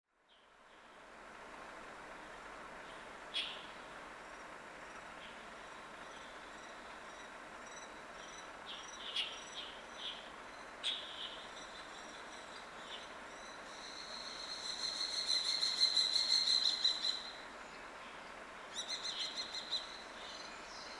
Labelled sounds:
Common Kestrel (Falco tinnunculus)
- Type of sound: call
- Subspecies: interstinctus
- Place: Tianlin Community, Shanghai, China
- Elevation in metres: 0
- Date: 2022-06-23 05:53